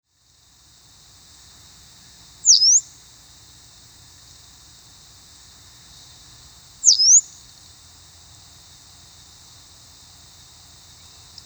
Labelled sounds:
Citrine Wagtail (Motacilla citreola)
- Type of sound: call
- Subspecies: citreola
- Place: Grenensøen, Skagen, Frederikshavn Municipality, North Denmark Region, Denmark
- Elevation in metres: 0
- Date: 2021-06-01 12:00